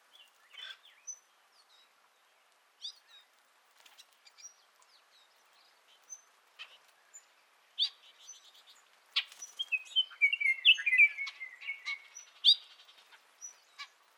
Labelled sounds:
Scott's Oriole (Icterus parisorum)